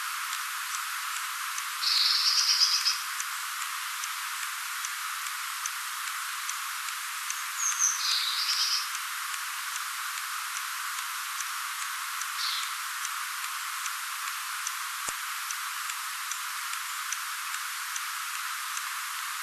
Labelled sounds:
Eurasian Blue Tit (Cyanistes caeruleus)
- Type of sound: call